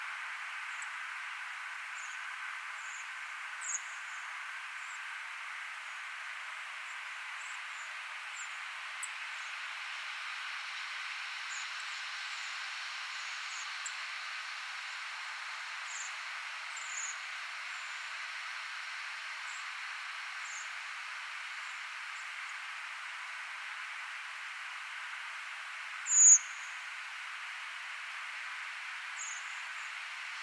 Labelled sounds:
Redwing (Turdus iliacus)
- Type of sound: nocturnal flight call
- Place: Bekemaheerd, Groningen, Groningen, Netherlands
- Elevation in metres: 0
- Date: 2021-10-11 05:30
- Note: A long serie of 'blacbirdlike' calls